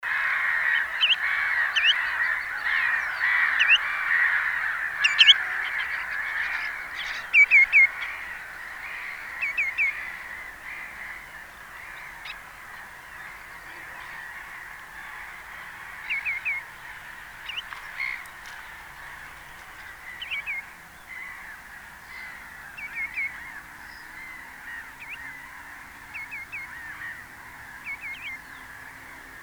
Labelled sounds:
Spotted Redshank (Tringa erythropus)
- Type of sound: flight call
- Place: Pomiechówek (near Pomiechowo), Nowy Dwór Mazowiecki County, Masovian Voivodeship, Poland
- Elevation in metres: 70
- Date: 2013-04-22 19:00
- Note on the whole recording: Two birds flying with Greenshank (Tringa nebularia)